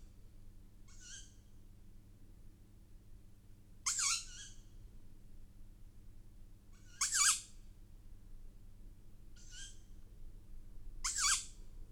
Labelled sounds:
Tawny Owl (Strix aluco)
- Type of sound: call